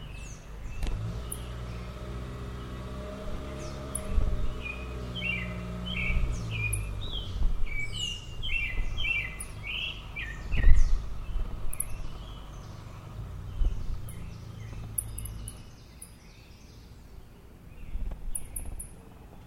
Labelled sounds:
Black-billed Thrush (Turdus ignobilis)
- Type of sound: dawn song